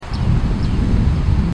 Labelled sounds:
Bearded Reedling (Panurus biarmicus)
- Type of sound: call
- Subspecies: biarmicus
- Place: Rainham Marshes RPSB, Essex, England, United Kingdom
- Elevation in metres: 0
- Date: 2019-10-09 12:15
- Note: Two birds calling briefly as they fly away